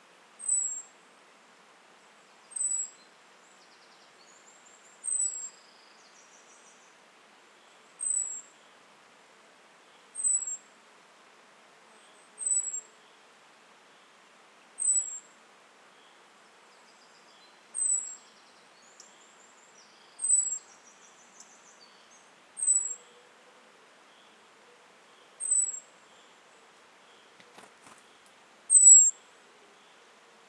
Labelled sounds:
European Robin (Erithacus rubecula)
- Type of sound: alarm call